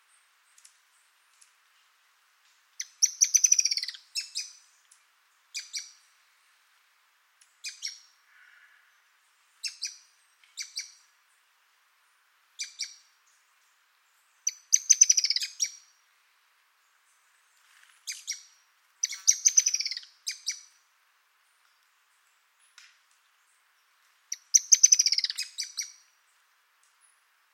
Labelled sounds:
Streak-capped Spinetail (Cranioleuca hellmayri)
- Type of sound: call